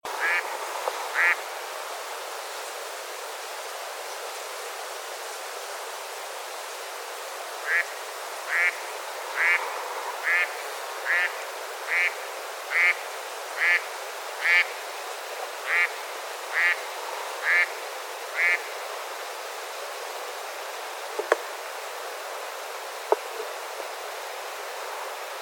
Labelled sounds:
Mallard (Anas platyrhynchos)
- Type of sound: call
- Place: Gedser, Kroghage, Denmark
- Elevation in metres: 3
- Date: 2017-11-04 09:21
- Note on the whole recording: Call from a single bird in a small pond (encircled by reeds). Filtering option 'high pass' used in Audacity. In addition, a volume increase applied